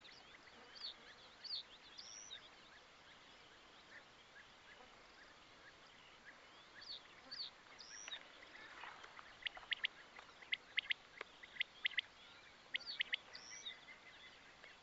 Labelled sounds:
Common Reed Bunting (Emberiza schoeniclus)
- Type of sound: song
- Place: Poretskiy rayon, Chuvashia, Russian Federation
- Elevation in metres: 80
- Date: 2013-06-09 11:30